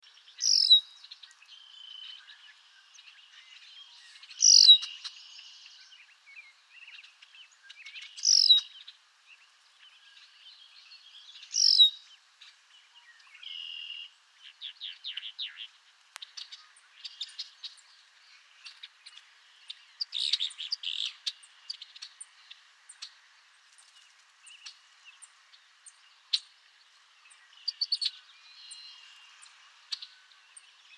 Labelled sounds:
Red-winged Blackbird (Agelaius phoeniceus)
- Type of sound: call, song
- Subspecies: phoeniceus
- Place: Magee Marsh - boardwalk, Lucas County, Ohio, United States
- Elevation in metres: 170
- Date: 2023-05-16 10:02